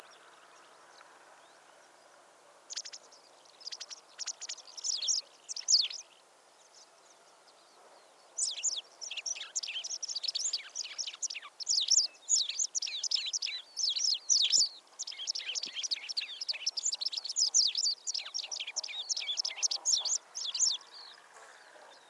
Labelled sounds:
White Wagtail (Motacilla alba)
- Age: adult
- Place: Isla de Lanzarote (near Nazaret), Las Palmas, Canary Islands, Spain
- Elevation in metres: 200
- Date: 2024-02-12 08:30